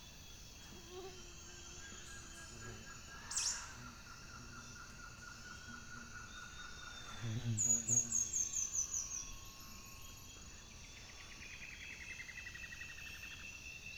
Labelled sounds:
White-eyed Stipplethroat (Epinecrophylla leucophthalma)
- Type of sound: ? song